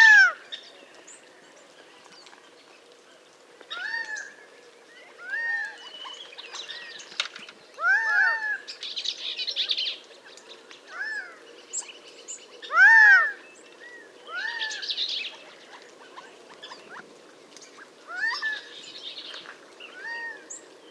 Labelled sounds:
Gambel's Quail (Callipepla gambelii)